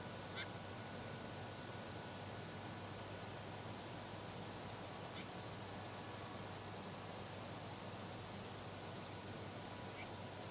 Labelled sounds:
Trumpeter Finch (Bucanetes githagineus)
- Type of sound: flight call, nocturnal flight call
- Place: Province de Boulemane, Fès-Meknès, Morocco
- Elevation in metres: 950
- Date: 2020-03-27 01:45